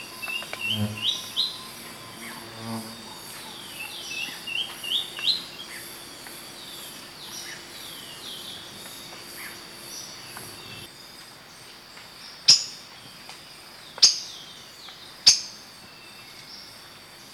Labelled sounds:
Grey-throated Leaftosser (Sclerurus albigularis)